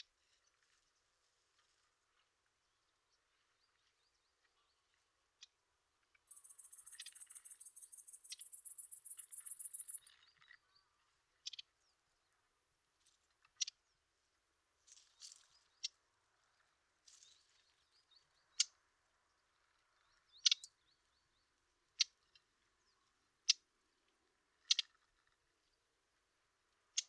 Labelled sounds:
Sedge Warbler (Acrocephalus schoenobaenus)
- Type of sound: call